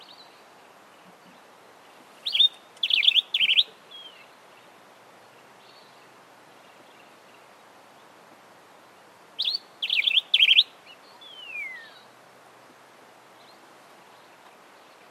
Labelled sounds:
Sombre Greenbul (Andropadus importunus)
- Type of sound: song
- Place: Grahamstown, Western District, Eastern Cape, South Africa
- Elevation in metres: 300
- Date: 2019-02-24 08:00
- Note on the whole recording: This particular Sombre Greenbul has an unusual call in that it repeats the second phrase most times it calls. Usually they do the 'willie' note in the beginning, then second jumbled phrase once and sometimes the long slurred whistle at the end. Recorded this in mixed bush vegetation in the morning in mid summer